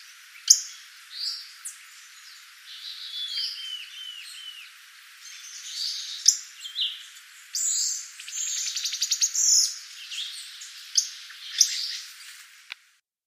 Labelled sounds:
Olive-green Tanager (Orthogonys chloricterus)
- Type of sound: call
- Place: Waldenor (West REGUA), RJ, Brazil
- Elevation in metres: 300
- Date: 2015-08-29 10:30